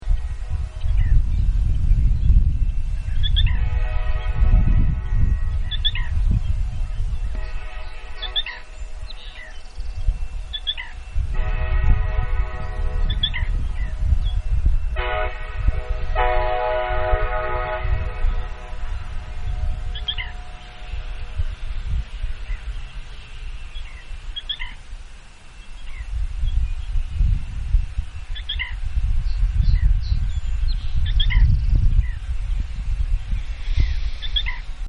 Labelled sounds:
Black Rail (Laterallus jamaicensis)
- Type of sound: call
- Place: Martinez Regional Shoreline, Martinez, Contra Costa, California, United States
- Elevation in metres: 0
- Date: 2012-03-12 13:00